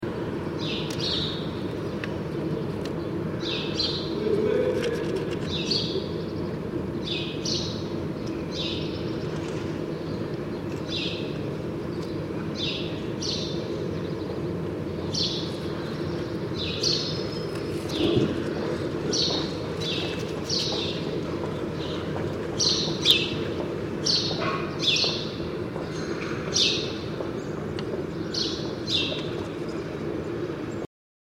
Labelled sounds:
House Sparrow (Passer domesticus)
- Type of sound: call
- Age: adult
- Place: Villeurbanne, Rhône, Auvergne-Rhône-Alpes, France
- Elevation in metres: 170
- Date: 2020-03-21 08:00